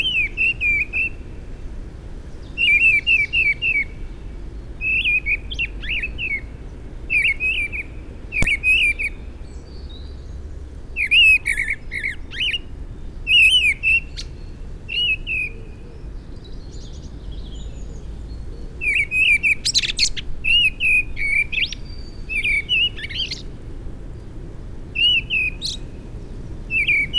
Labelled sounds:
Mistle Thrush (Turdus viscivorus)
- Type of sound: song
- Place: Ryedale (near West Lutton), North Yorkshire, England, United Kingdom
- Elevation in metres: 100
- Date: 2012-03-09 08:22